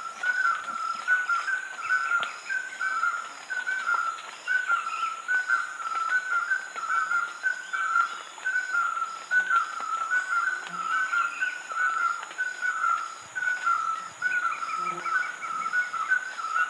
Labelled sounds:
Chestnut-headed Crake (Rufirallus castaneiceps)
- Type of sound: duet